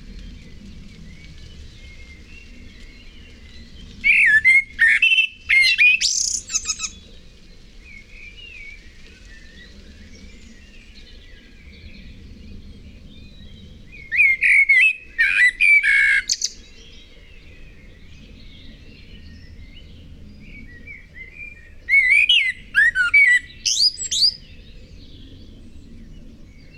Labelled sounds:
Common Blackbird (Turdus merula)
- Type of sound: song